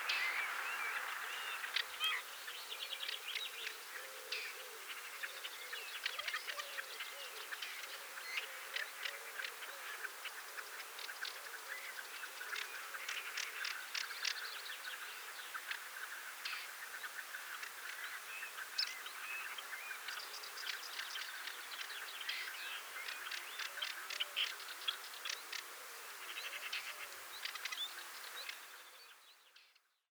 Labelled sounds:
Dartford Warbler (Curruca undata)
- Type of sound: call